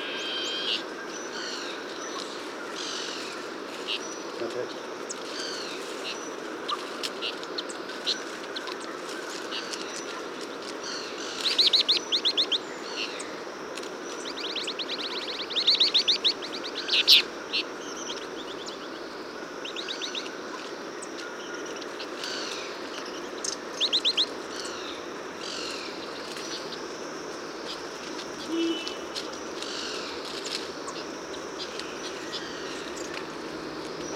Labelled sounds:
Black-throated Bushtit (Aegithalos concinnus)